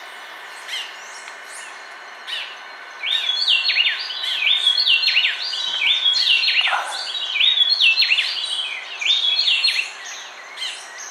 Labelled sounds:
Rufous-breasted Wren (Pheugopedius rutilus)
- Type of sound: song
- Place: Radisson Summit Hotel, Panamá, Panama
- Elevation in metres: 110
- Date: 2018-03-25 07:50